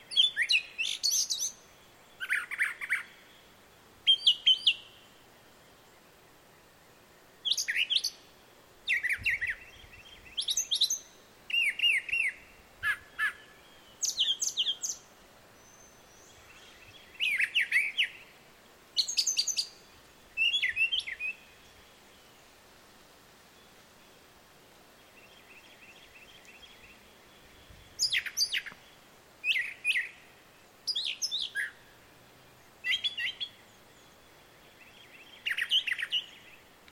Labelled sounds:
Brown Thrasher (Toxostoma rufum)
- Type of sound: song
- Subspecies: rufum
- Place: Savannah, Chatham, Georgia, United States
- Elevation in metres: 6
- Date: 2013-06-16 12:00
- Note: Recording was slightly amplified. This species is common on the island - is in fact, the State Bird of Georgia. It was hidden in a large deciduous tree